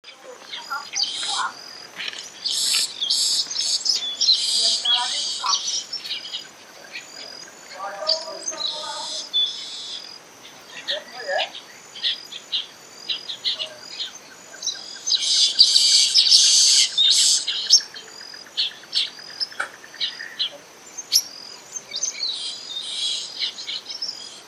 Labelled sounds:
Red-breasted Blackbird (Leistes militaris)
- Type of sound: song
- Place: Estreito, Maranhão Fazenda Posse, Brazil
- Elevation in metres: 300
- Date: 2018-07-14 7:53